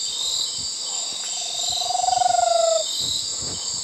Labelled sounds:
Choco Screech Owl (Megascops centralis)
- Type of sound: song
- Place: Puerto Boyacá, Boyaca, Colombia
- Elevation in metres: 190
- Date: 2021-12-08 19:00